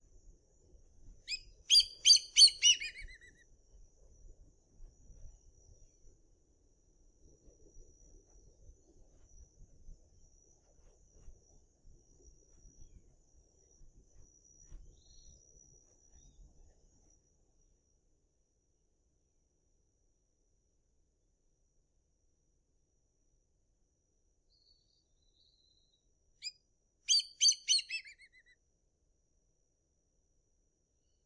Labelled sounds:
Common Black Hawk (Buteogallus anthracinus)
- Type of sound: song
- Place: Minatitlan, refineria de SAnta Alejandrina, Veracruz, Mexico
- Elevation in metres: 40
- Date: 2015-05-26 07:30
- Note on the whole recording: remove noise of turbine in background